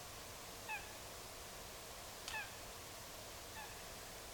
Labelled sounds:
Eurasian Coot (Fulica atra)
- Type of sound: nocturnal flight call
- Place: Arrondissement de Poitiers (near Liniers), Vienne, Nouvelle-Aquitaine, France
- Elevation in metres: 130
- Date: 2022-03-27 01:00